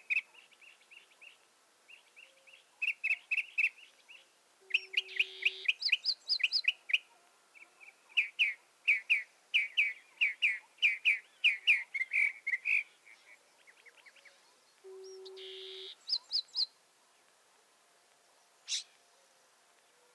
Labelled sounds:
Northern Mockingbird (Mimus polyglottos)
- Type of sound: song